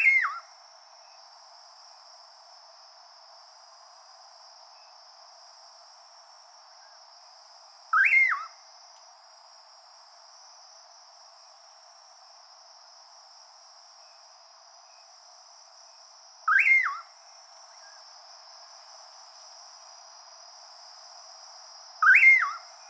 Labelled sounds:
Pauraque (Nyctidromus albicollis)
- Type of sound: song